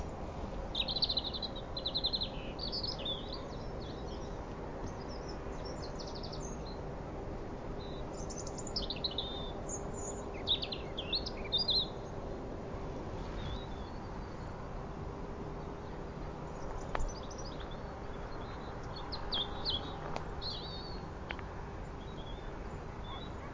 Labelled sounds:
European Robin (Erithacus rubecula)
- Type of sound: song
- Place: Apex Lake (near Burnham-on-Sea), Somerset, England, United Kingdom
- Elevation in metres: 0
- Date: 2021-09-15 07:42